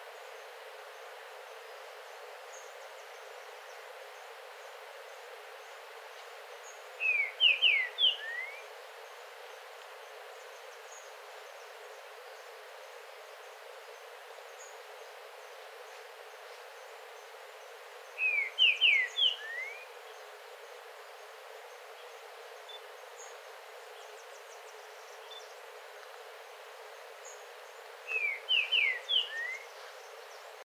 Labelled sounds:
Green-winged Saltator (Saltator similis)
- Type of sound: song